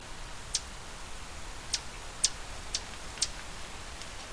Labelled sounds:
Swallow-tailed Hummingbird (Eupetomena macroura)
- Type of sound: call
- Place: Chapada dos Guimaraes, Mato Grosso, Brazil
- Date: 2005-07-19 10:30
- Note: ID certainty 100%. (Archiv. tape 371 side A track 45 seq. A)